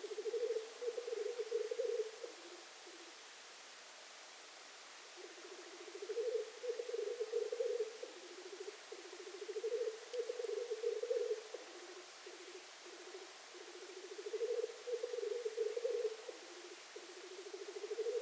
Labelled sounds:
Black Grouse (Lyrurus tetrix)